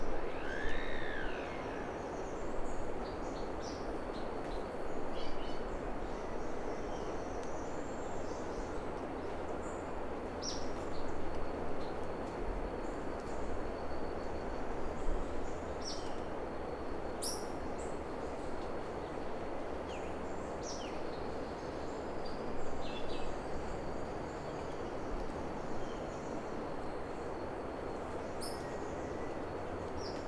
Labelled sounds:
Wattled Guan (Aburria aburri)
- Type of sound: song
- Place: Ecuador Yellow House trail, Mindo, Pichincha, Ecuador
- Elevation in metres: 1300
- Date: 2011-04-26 07:30